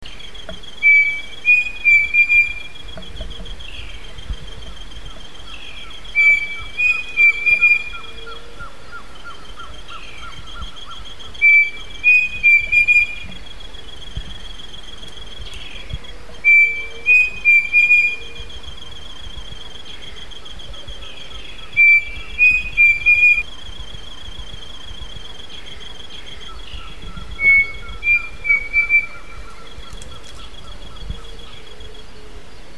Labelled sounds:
Pavonine Cuckoo (Dromococcyx pavoninus)
- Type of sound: song
- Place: Brazil Fazenda Colorado, Londrina - PR, Brazil
- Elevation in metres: 600
- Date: 2010-08-26 8:14